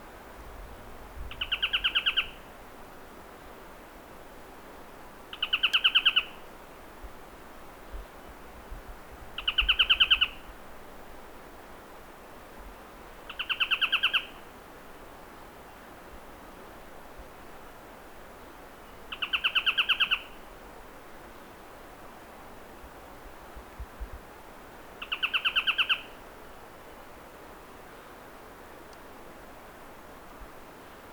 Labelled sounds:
Ochre-flanked Tapaculo (Eugralla paradoxa)
- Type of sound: song
- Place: Curacautín, Malleco, Araucanía, Chile
- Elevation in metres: 900
- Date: 2019-11-26 16:00